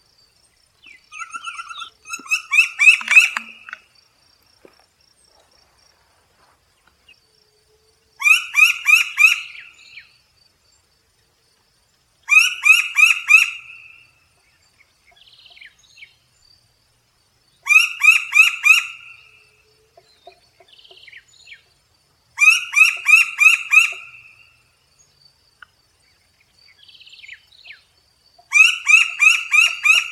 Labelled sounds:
Helmeted Woodpecker (Celeus galeatus)
- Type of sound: song
- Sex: male
- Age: adult
- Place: Rio do Sul, Santa Catarina, Brazil
- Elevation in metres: 700
- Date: 2020-09-05 11:00